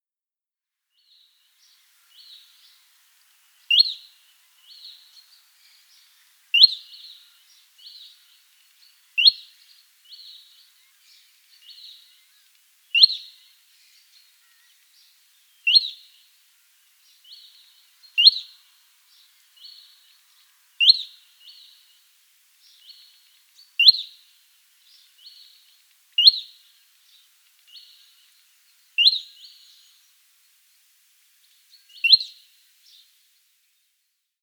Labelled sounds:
New Zealand Fernbird (Poodytes punctatus)
- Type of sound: song
- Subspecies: vealeae
- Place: Ngunguru, Whangarei District, Northland, New Zealand
- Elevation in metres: 10
- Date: 2018-09-23 08:00
- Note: High-pass filtered at 2000